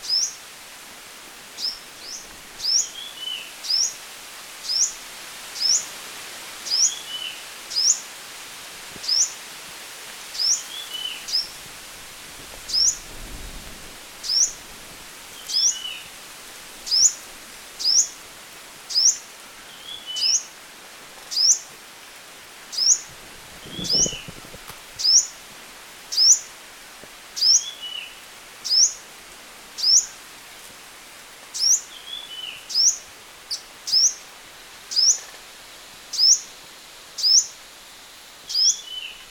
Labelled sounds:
Olive-backed Sunbird (Cinnyris jugularis)
- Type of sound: song